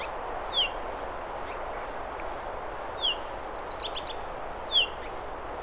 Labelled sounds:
Olive Warbler (Peucedramus taeniatus)
- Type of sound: call
- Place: San Antonio de las Alanzas, Coahuila, Mexico
- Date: 2000-05-31 08:00
- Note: ID certainty 90%. (Archiv. tape 101 side B track 24 seq. A)